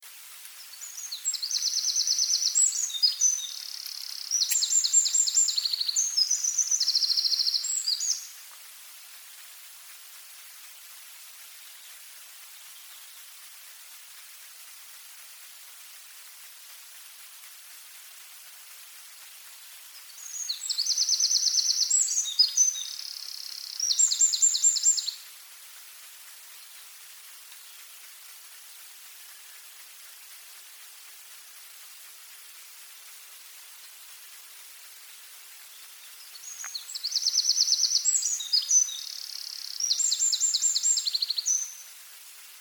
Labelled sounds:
Eurasian Wren (Troglodytes troglodytes)
- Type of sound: song
- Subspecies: troglodytes
- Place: Lugas, Villaviciosa, Asturias, Spain
- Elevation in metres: 220
- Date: 2009-04-09 18:00